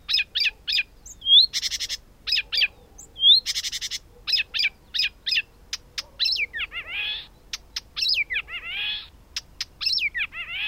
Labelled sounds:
Blyth's Reed Warbler (Acrocephalus dumetorum)
- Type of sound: song